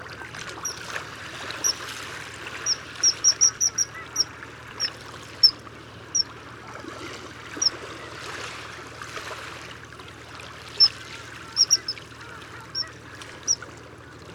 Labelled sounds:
Common Kingfisher (Alcedo atthis)
- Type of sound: call
- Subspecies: ispida
- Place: Kolkasrags, Latvia
- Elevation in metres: 0
- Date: 2007-04-15 14:38